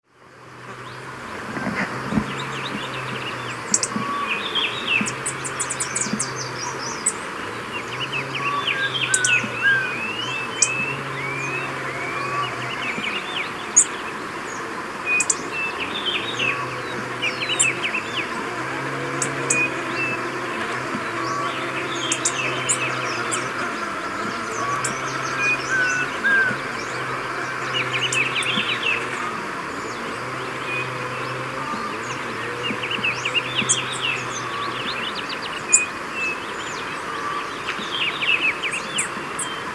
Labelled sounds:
Rufous-chested Tanager (Thlypopsis ornata)
- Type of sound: call
- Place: Azuay: upper Yunguilla Valley, Ecuador
- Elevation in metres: 1650
- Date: 2002-03-02